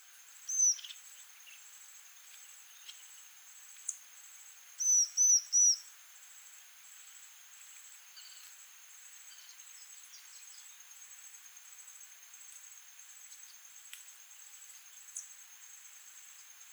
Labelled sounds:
Lavender Waxbill (Glaucestrilda caerulescens)
- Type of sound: call
- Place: Diembéring (dunes), Oussouye, Casamance, Senegal
- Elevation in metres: 10
- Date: 2017-03-05 18:45
- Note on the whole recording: Two types of call, by a presumed pair